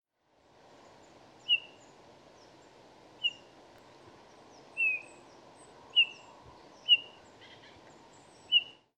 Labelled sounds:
Eurasian Bullfinch (Pyrrhula pyrrhula)
- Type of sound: call
- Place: Baggböle, Umeå, Västerbottens län, Sweden
- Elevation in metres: 10
- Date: 2021-01-11 14:00